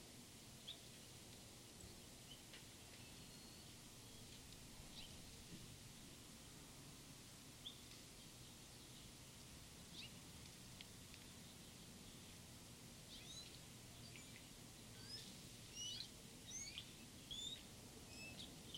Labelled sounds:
Bronzed Cowbird (Molothrus aeneus)
- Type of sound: song